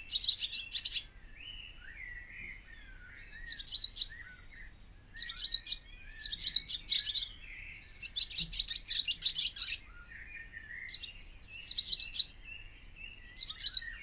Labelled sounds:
Barn Swallow (Hirundo rustica)
- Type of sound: song